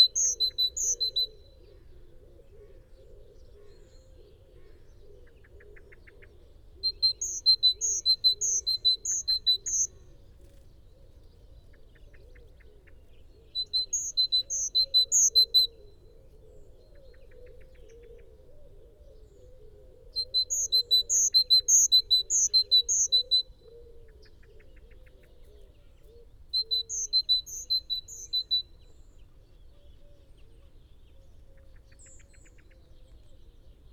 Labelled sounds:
Great Tit (Parus major)
- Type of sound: call